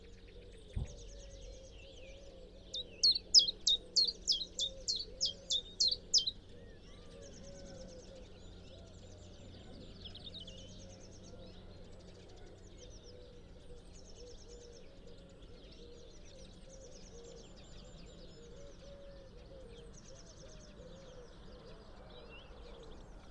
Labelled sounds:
Common Chiffchaff (Phylloscopus collybita)
- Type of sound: song
- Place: Ryedale District (near Helperthorpe), North Yorkshire, England, United Kingdom
- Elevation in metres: 80
- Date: 2017-04-15 06:54
- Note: Chiffchaff song ... not filtered ... parabolic ... background noise ... recorded close to nest site